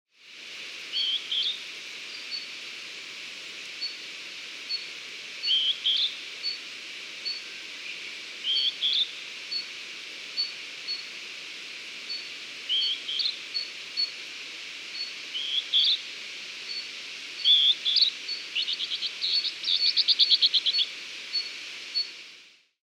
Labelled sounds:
Rufous Hawk-Cuckoo (Hierococcyx hyperythrus)
- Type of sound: song
- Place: Aizanke mountain road, Asahikawa region, Japan
- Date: 2015-06-01 10:30